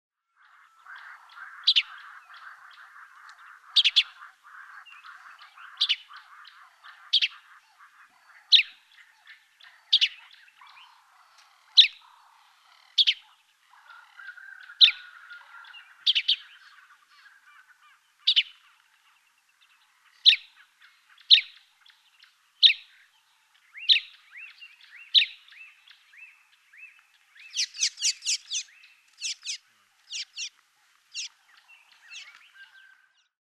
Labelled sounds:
Southern Grey-headed Sparrow (Passer diffusus)
- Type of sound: call, song
- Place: Omaruru area west, Namibia
- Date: 2016-11-11 6:30
- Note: At the end of recording, calls when flying off